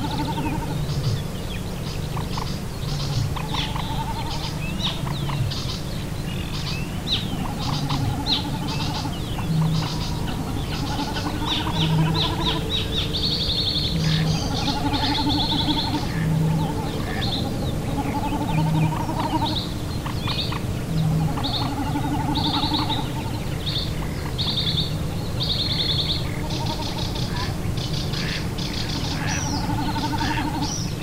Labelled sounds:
Jack Snipe (Lymnocryptes minimus)
- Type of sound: song
- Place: Grystaviken, Enköping, Uppsala län, Sweden
- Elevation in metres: 0
- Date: 2020-05-03 03:09